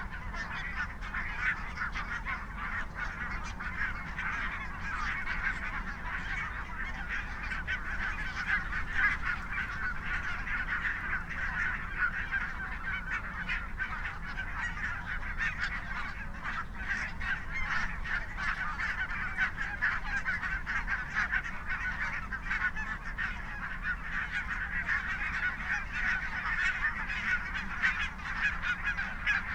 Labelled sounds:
Barnacle Goose (Branta leucopsis)